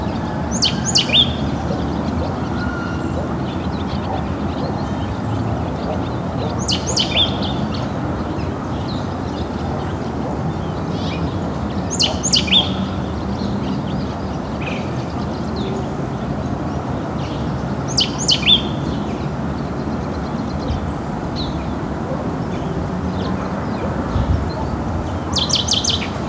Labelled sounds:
Rusty Sparrow (Aimophila rufescens)
- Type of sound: song
- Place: Parque Estatal Cerro Punhuato, Mexico
- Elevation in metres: 2200
- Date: 2012-05-27 09:30